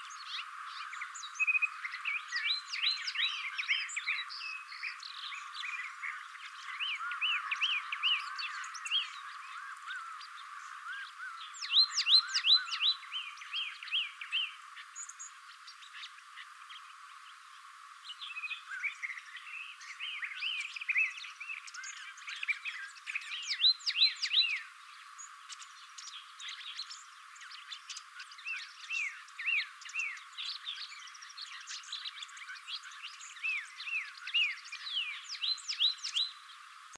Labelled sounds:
Canyon Towhee (Melozone fusca)
- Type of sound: song